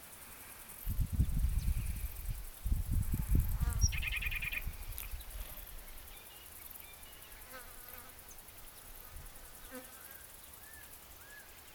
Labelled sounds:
Ashy Tit (Melaniparus cinerascens)
- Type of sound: call